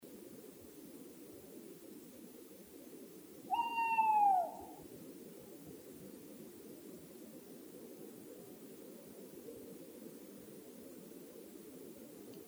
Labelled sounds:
Tawny Owl (Strix aluco)
- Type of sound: song
- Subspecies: sylvatica
- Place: Beacon Hill, Northumberland, United Kingdom
- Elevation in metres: 197
- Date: 2010-12-23 19:30